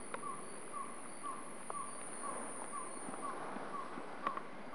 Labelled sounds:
Karthala Scops Owl (Otus pauliani)
- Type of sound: song
- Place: above Mvouni, Grand Comoro, Comoros
- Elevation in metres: 1300
- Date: 2012-11-08 21:00